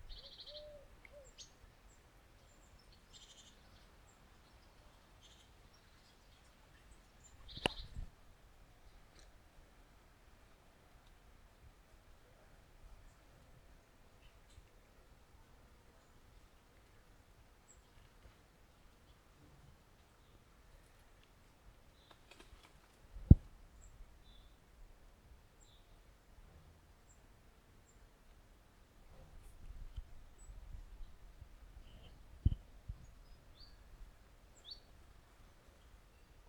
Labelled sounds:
Eurasian Collared Dove (Streptopelia decaocto)
- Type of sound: song